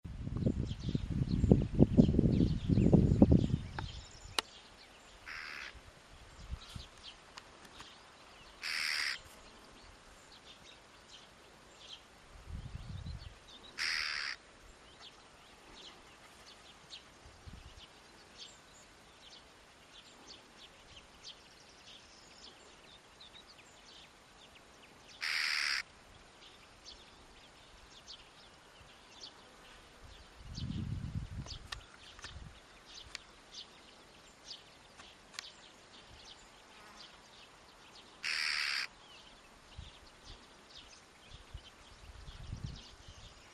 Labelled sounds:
Western Jackdaw (Coloeus monedula)
- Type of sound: call
- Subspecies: spermologus
- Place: Toky, Pidvolochys'kyi district, Ternopil's'ka oblast, Ukraine
- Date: 2015-06-06